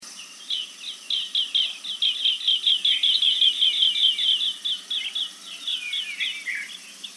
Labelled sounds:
Asian Green Bee-eater (Merops orientalis)
- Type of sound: call
- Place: Pale-Velsao, Goa, India
- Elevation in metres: 10
- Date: 2020-05-12 07:50